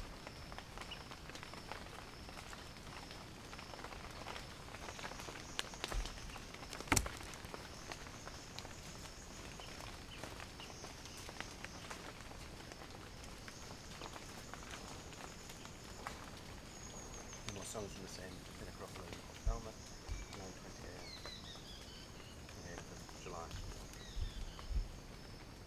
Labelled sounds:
White-eyed Stipplethroat (Epinecrophylla leucophthalma)
- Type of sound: song